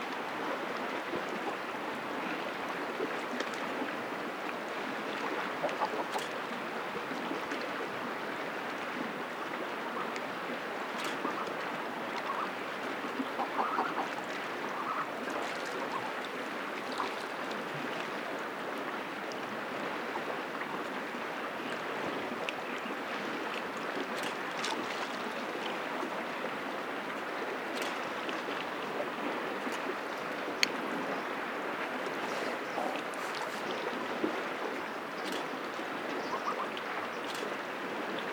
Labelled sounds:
Common Eider (Somateria mollissima)